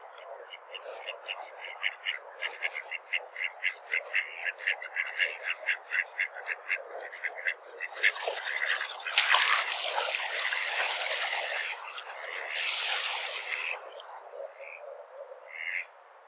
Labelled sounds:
Mallard (Anas platyrhynchos)
- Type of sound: alarm call, flight call
- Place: Christchurch, Christchurch City, Canterbury, New Zealand
- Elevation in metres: 10
- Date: 2014-07-25 13:00
- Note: Birds walking off and flying away across the river